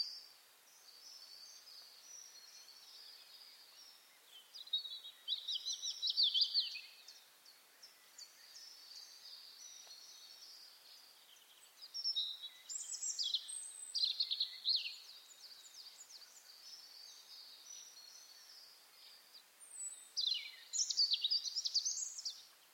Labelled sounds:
European Robin (Erithacus rubecula)
- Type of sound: song